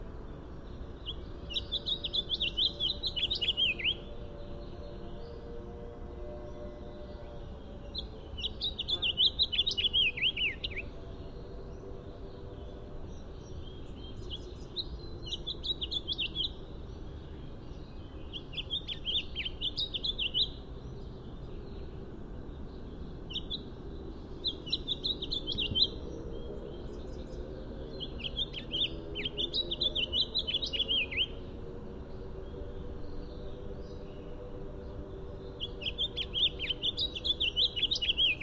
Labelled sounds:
House Finch (Haemorhous mexicanus)
- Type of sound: song
- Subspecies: centralis
- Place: Mx, Distrito Federal, Lomas de Bezares, Calle Colina, Mexico
- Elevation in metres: 2400
- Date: 2016-03-13 06:00